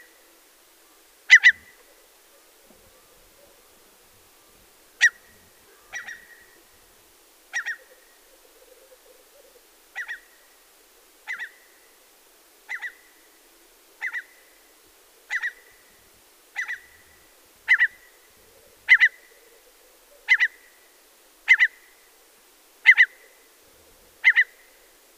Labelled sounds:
Eurasian Whimbrel (Numenius phaeopus)
- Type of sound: call